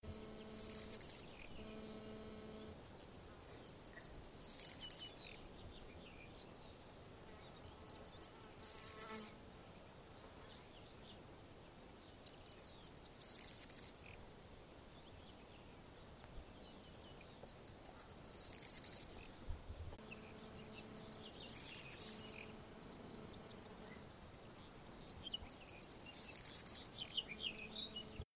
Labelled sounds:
Corn Bunting (Emberiza calandra)
- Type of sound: song
- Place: Yahyalı, Kayseri, Turkey
- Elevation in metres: 1300
- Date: 2018-05-30 17:30